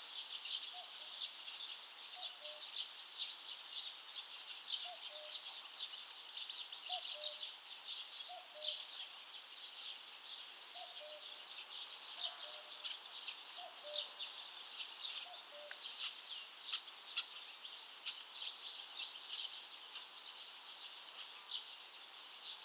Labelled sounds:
Eurasian Tree Sparrow (Passer montanus)